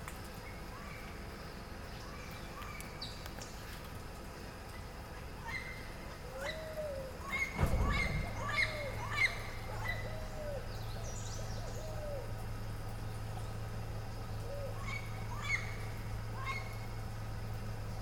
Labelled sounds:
Yellow-naped Amazon (Amazona auropalliata)
- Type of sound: call
- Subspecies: auropalliata
- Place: Tarcoles River mouth, Costa Rica
- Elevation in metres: 2
- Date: 2020-03-04 08:30